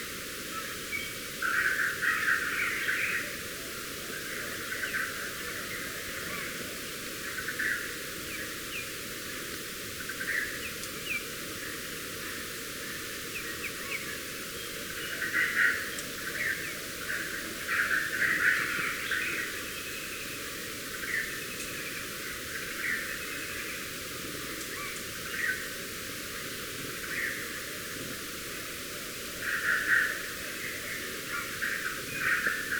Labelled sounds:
Little Greenbul (Eurillas virens)
- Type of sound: song